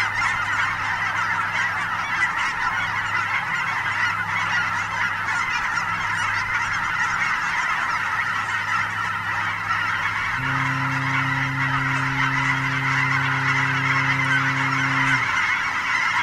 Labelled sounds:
Cackling Goose (Branta hutchinsii)